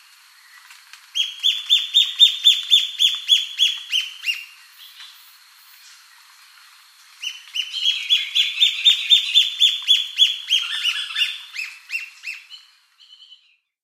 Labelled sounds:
Lesser Woodcreeper (Xiphorhynchus fuscus)
- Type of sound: call
- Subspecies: fuscus
- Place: Reserva Ecológica de Guapi Açu (REGUA), RJ, Brazil
- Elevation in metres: 30
- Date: 2015-09-06 07:30